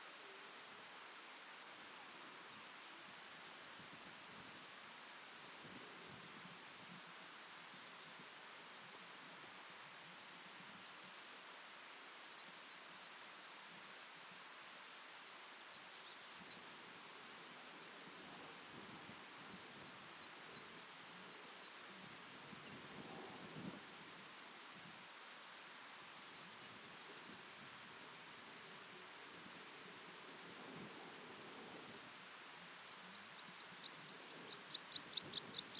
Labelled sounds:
Water Pipit (Anthus spinoletta)
- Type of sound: song